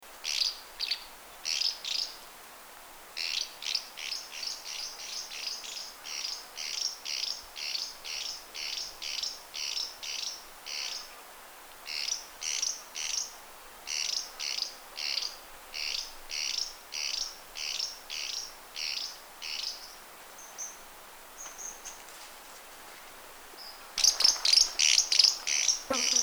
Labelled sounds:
White-crested Helmetshrike (Prionops plumatus)
- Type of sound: call
- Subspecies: poliocephalus
- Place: Dzalamyama - s of lodge nr dambo, Central Region, Malawi
- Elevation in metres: 1200
- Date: 2015-11-26 14:32
- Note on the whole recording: Same group as in XC298550, XC298551